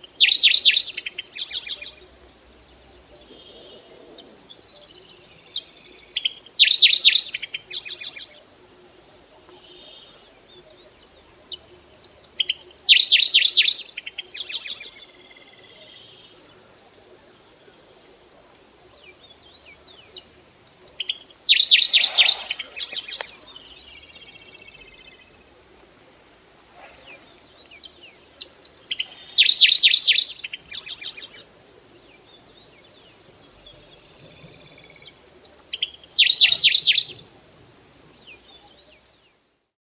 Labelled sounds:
Middendorff's Grasshopper Warbler (Helopsaltes ochotensis)
- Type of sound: song